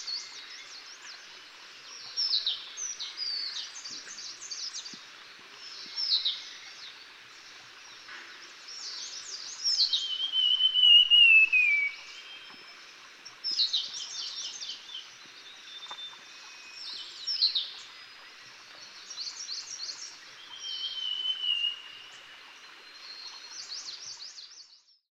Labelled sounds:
Grey Sibia (Heterophasia gracilis)
- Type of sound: song